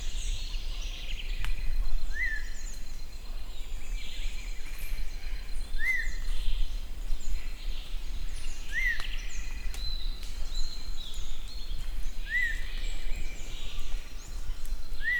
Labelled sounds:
Large-headed Flatbill (Ramphotrigon megacephalum)
- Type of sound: call
- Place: Botanical Garden UFJF (near Juiz de Fora), Juiz de Fora, Minas Gerais, Brazil
- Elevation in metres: 700
- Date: 2019-10-12 07:00